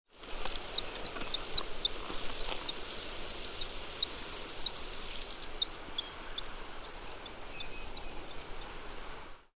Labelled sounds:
Red-kneed Dotterel (Erythrogonys cinctus)
- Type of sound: call
- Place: Deniliquin area, New South Wales, Australia
- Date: 2023-10-16 17:00